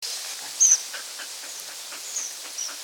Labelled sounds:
Tree Pipit (Anthus trivialis)
- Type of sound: flight call
- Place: Krynica Morska, nowodworski, pomorskie, Poland
- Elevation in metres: 0
- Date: 2017-09-29 14:30